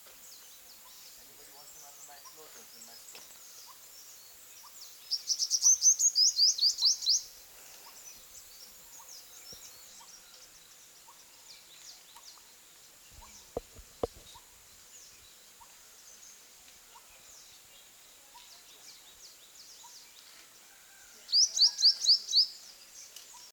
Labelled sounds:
Purple Sunbird (Cinnyris asiaticus)
- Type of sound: song